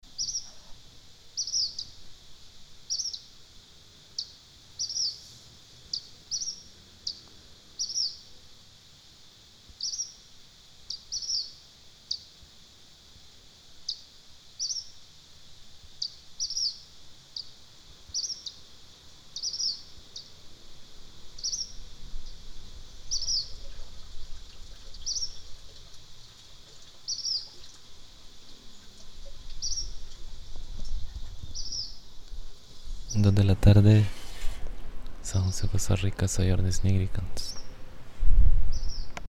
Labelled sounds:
Black Phoebe (Sayornis nigricans)
- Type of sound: song
- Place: Sabanilla, Montes de Oca, Provincia de San José, Costa Rica
- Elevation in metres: 1300
- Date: 2016-10-08 14:00